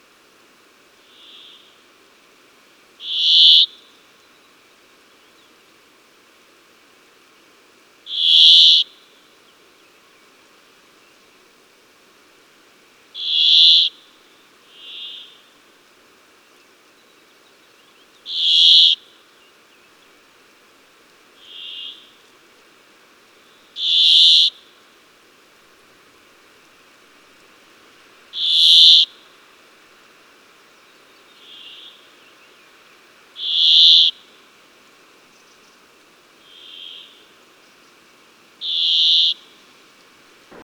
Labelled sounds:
Brambling (Fringilla montifringilla)
- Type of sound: song